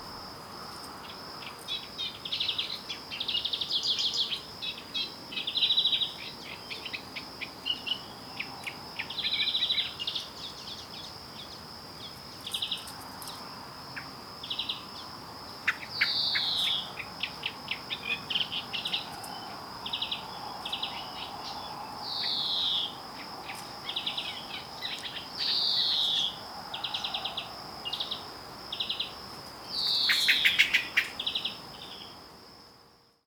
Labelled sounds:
European Greenfinch (Chloris chloris)
- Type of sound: song